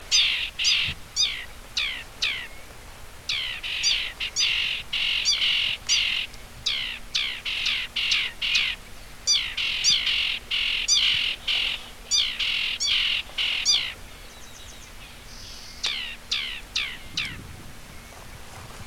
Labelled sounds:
Grass Wren (Cistothorus platensis)
- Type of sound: call
- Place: Papallacta pass, Pichincha, Ecuador
- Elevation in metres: 3000
- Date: 2006-02-12 08:00
- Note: ID certainty 100%. (Archiv. tape 191 side A track 2 seq. A)